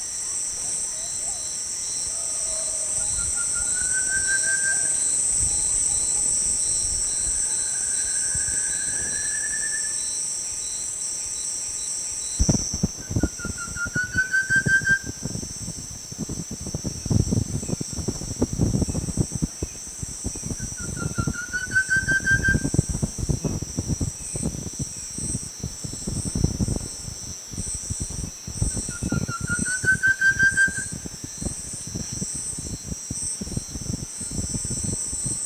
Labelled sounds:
Thicket Antpitta (Hylopezus dives)
- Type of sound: song